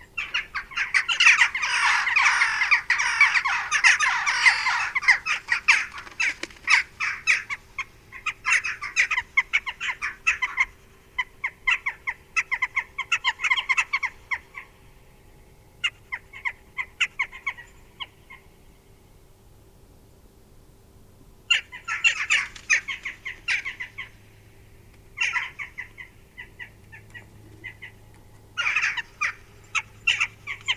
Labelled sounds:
Western Jackdaw (Coloeus monedula)
- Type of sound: call